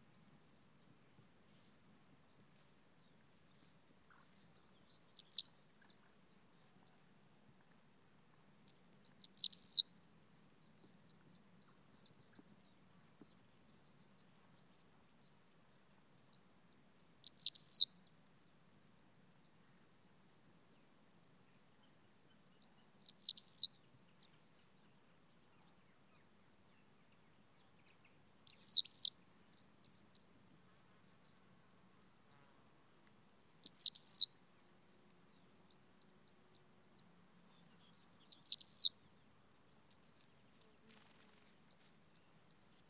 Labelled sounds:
Western Yellow Wagtail (Motacilla flava)
- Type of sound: song